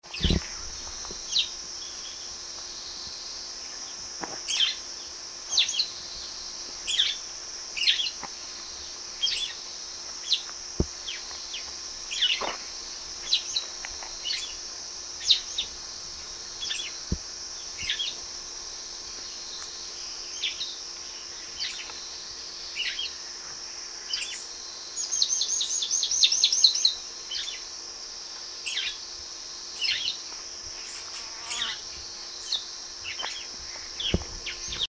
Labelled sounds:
Mountain Bulbul (Ixos mcclellandii)
- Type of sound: song
- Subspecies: mcclellandii
- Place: Mongar, Bhutan
- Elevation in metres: 1600
- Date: 2012-11-06 10:30
- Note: Singing like this in a tree next to the road. Initially not seen but playback of this recording drew it into a tree closer where we could see it an ID the bird